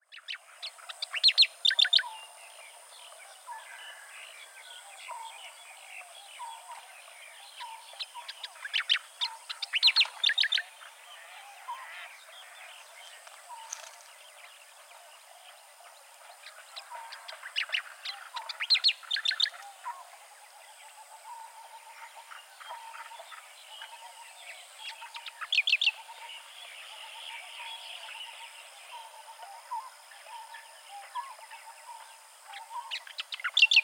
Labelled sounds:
Striated Grassbird (Megalurus palustris)
- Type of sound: song
- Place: Wat Pa Mark Nor, Yonok Wetlands, Thailand
- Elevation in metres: 360
- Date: 2014-02-28 08:30
- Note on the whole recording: Wetland habitat interspersed by grassland, protected by temple and community